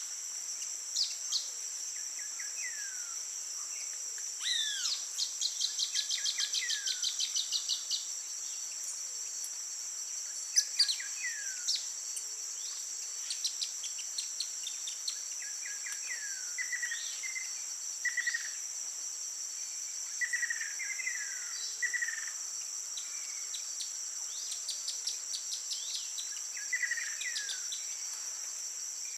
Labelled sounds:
River Tyrannulet (Serpophaga hypoleuca)
- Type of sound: call